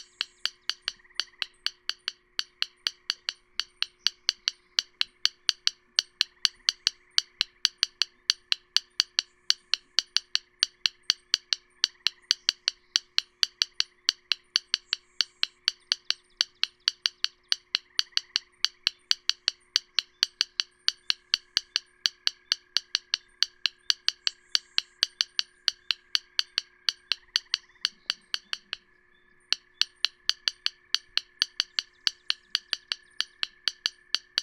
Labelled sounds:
Yellow Rail (Coturnicops noveboracensis)
- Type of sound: song